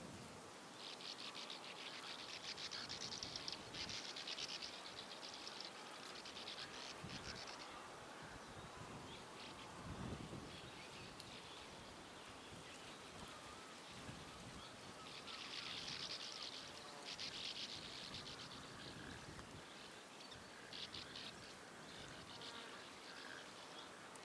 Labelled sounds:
Sand Martin (Riparia riparia)
- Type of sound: flight call
- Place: Arrondissement de Cherbourg (near Sainte-Marie-du-Mont), Manche, Normandy, France
- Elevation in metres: 0
- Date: 2022-04-24 13:30
- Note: Several birds are flying